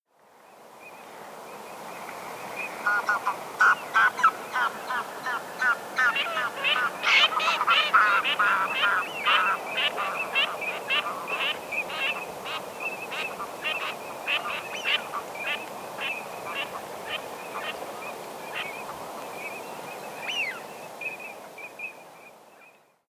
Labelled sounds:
Greylag Goose (Anser anser)
- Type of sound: call
- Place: Viikki-Vanhankaupunginlahti, Helsinki, Uusimaa, Finland
- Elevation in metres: 0
- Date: 2020-04-15 04:30